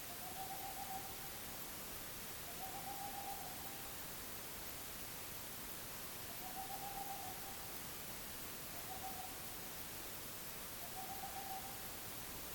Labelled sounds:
Boreal Owl (Aegolius funereus)